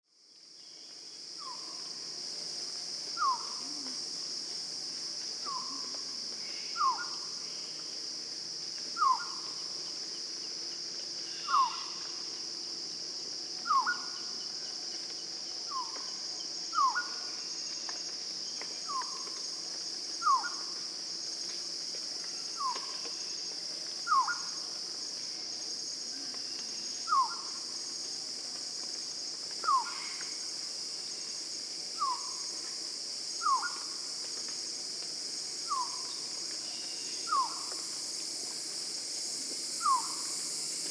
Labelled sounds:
New Guinea Friarbird (Philemon novaeguineae)
- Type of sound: call
- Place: Waigeo, Raja Ampat Islands, West Papua, Indonesia
- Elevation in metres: 750
- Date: 2014-12-29 08:46